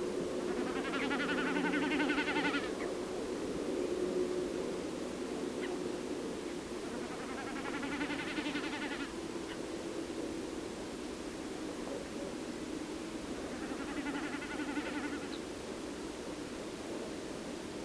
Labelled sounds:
Common Snipe (Gallinago gallinago)